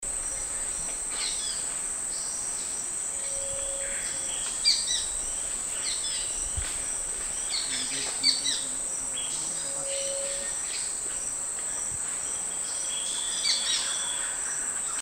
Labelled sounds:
White-flanked Antwren (Myrmotherula axillaris)
- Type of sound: call
- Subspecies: melaena
- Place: Musacarucha, Loreto, Peru
- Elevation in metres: 150
- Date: 2013-06-04 09:00